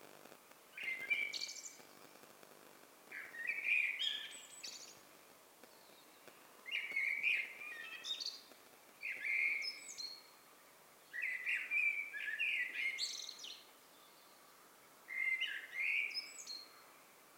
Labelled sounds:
Common Blackbird (Turdus merula)
- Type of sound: song